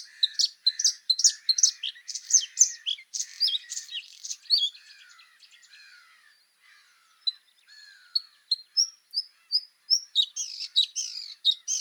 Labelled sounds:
Bluethroat (Luscinia svecica)
- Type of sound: song